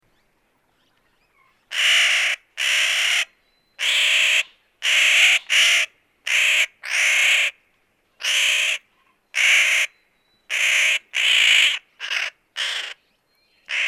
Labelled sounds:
Clark's Nutcracker (Nucifraga columbiana)
- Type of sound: call
- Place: Black Mountain, Conejos Co., Colorado, United States
- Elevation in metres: 3250
- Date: 2012-06-30 07:30
- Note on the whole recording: natural vocalization from a bird that was part of a group of 15-20, feeding on seeding Bristlecone pines. These calls from a bird perched a little away from the main flock, on top of a large Douglas Fir tree, seemingly alarmed by my presence